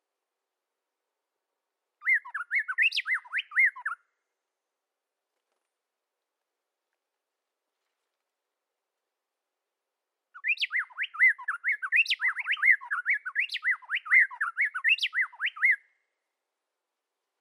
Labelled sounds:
Plain-tailed Wren (Pheugopedius euophrys)
- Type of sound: duet
- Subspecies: euophrys
- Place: Calacali (near Quito), Metropolitan District of Quito, Pichincha, Ecuador
- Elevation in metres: 2800
- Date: 2016-01-26 11:00